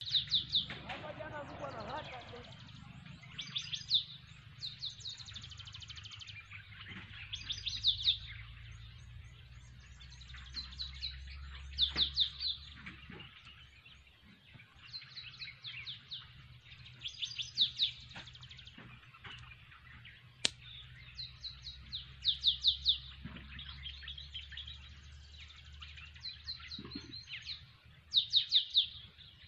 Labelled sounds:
African Pied Wagtail (Motacilla aguimp)
- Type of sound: song
- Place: Mandegee farm, oloitoktok, Kenya
- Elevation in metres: 1500
- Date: 2020-11-16 10:10
- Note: a bird perched on a telephone wire